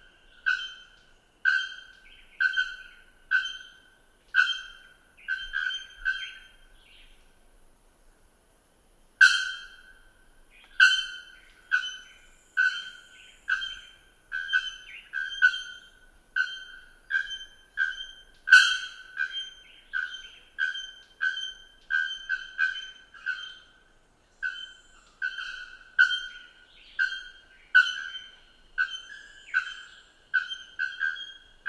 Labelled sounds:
Bare-throated Bellbird (Procnias nudicollis)
- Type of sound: song